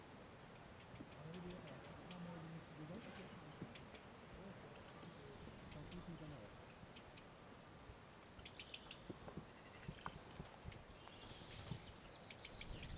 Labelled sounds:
Black Redstart (Phoenicurus ochruros)
- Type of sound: alarm call
- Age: adult
- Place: Arrondissement de Die (near Saint-Julien-en-Quint), Drôme, Auvergne-Rhône-Alpes, France
- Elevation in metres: 1500
- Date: 2023-06-13 15:34